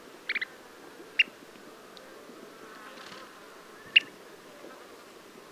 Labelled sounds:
Kentish Plover (Charadrius alexandrinus)
- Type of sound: call
- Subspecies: alexandrinus
- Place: Kocsu, Kazakhstan
- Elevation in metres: 228
- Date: 2011-04-07 15:56